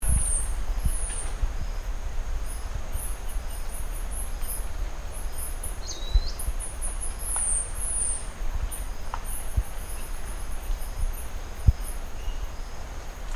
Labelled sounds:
Pectoral Sparrow (Arremon taciturnus)
- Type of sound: call, song
- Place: Tocantins, Brazil
- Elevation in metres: 150
- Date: 2009-04-21 07:30